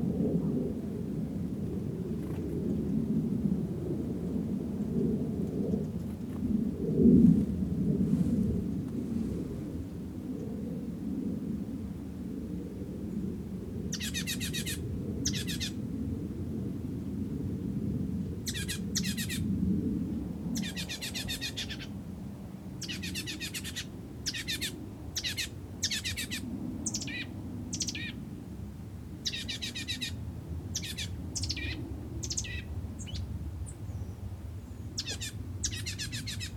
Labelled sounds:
Oak Titmouse (Baeolophus inornatus)
- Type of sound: song